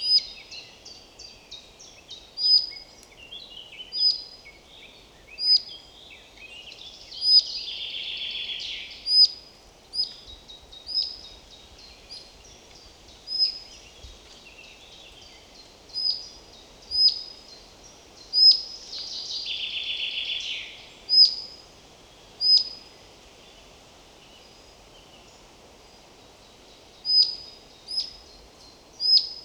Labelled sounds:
Collared Flycatcher (Ficedula albicollis)
- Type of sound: call